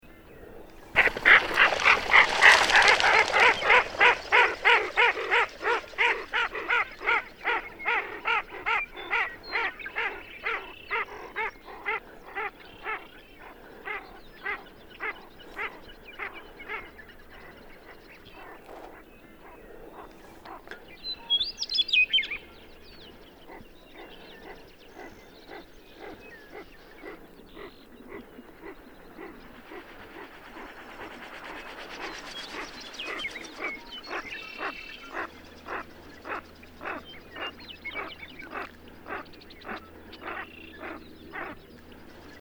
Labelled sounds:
Ring-necked Duck (Aythya collaris)
- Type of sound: call
- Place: CR 80 near Hayden, Routt Co., Colorado, United States
- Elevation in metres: 2150
- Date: 2012-05-11 08:00
- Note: calls from four birds flushing